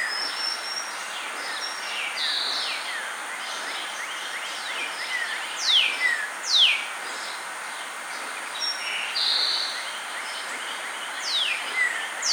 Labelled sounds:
Prairie Warbler (Setophaga discolor)
- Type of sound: song